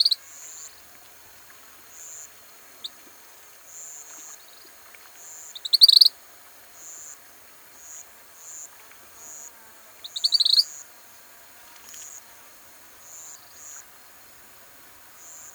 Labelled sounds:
Grey Kingbird (Tyrannus dominicensis)
- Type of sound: call